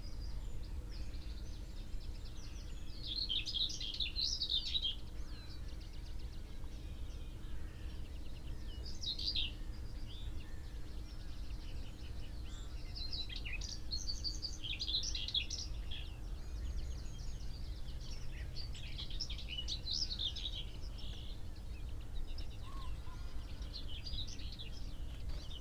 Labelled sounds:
Common Whitethroat (Curruca communis)
- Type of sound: song